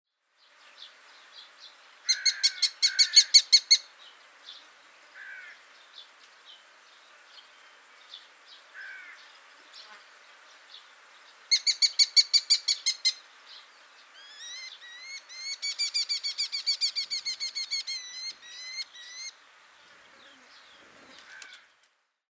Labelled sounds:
Red-footed Falcon (Falco vespertinus)
- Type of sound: call
- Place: Arikti, Akmola, Kazakhstan
- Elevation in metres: 320
- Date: 2013-06-18 16:45
- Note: First two calls of one ind. Then call of another ind (female) when male approaches